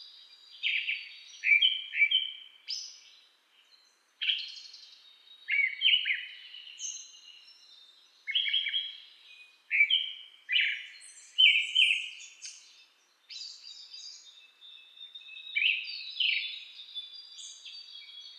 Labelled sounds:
Black Thrush (Turdus infuscatus)
- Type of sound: song